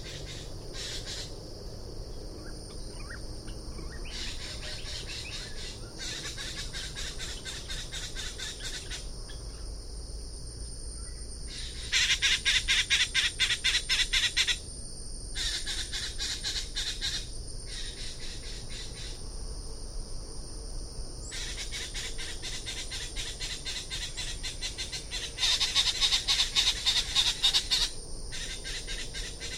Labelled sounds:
San Blas Jay (Cyanocorax sanblasianus)
- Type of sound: call